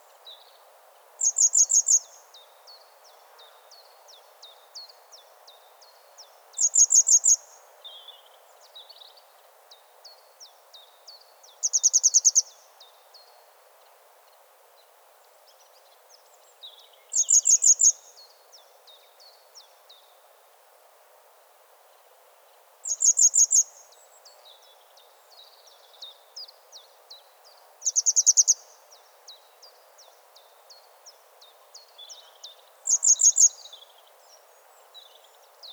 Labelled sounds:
Grey Wagtail (Motacilla cinerea)
- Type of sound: song
- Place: Eriz, Thun District, Canton of Bern, Switzerland
- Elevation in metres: 1500
- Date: 2023-06-06 14:00